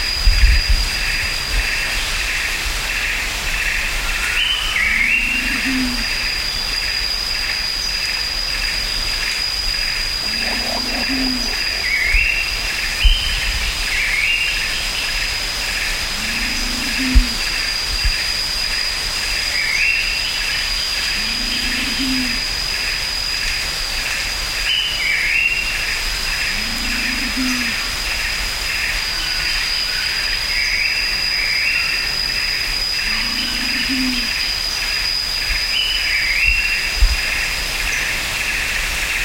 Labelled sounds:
Green Imperial Pigeon (Ducula aenea)
- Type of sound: song